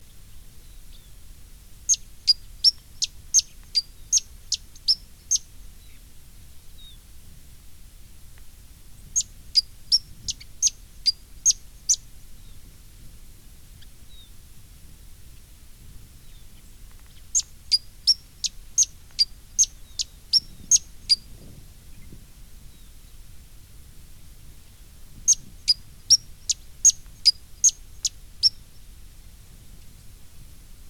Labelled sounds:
White-vented Violetear (Colibri serrirostris)
- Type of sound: song
- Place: Serra da Canastra, Minas Gerais, Brazil
- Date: 2004-08-01 08:45
- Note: ID certainty 100%. (Archiv. tape 329 side A track 8 seq. B)